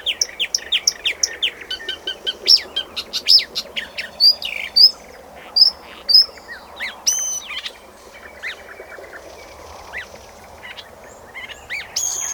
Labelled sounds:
Marsh Warbler (Acrocephalus palustris)
- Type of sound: song